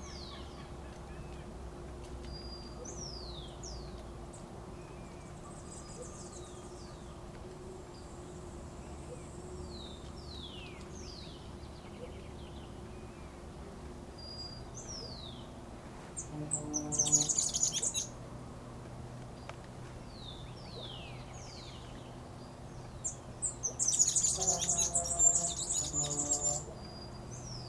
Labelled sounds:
Masked Flowerpiercer (Diglossa cyanea)
- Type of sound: song